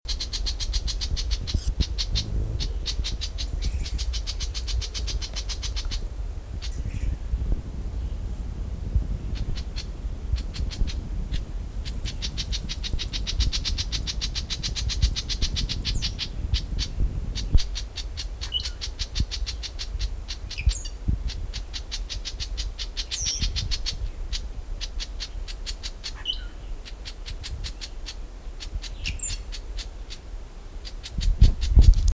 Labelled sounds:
Cozumel Vireo (Vireo bairdi)
- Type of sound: call
- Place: Cozumel Island, Mexico
- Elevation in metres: 10
- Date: 2006-04-13 10:00